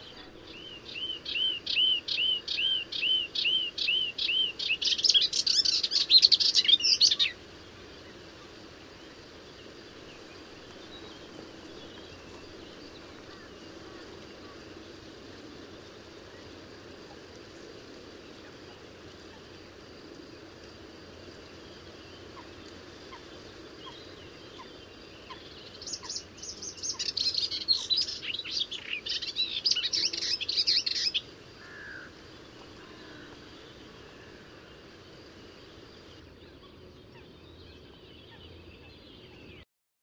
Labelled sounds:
Melodious Warbler (Hippolais polyglotta)
- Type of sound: song